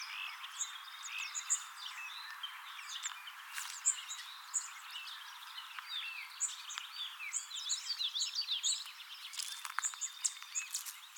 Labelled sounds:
American Yellow Warbler (Setophaga aestiva)
- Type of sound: Zeet, call
- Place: Sandy Hook, Monmouth Co., NJ, United States
- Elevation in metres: 0
- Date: 2021-05-07 07:00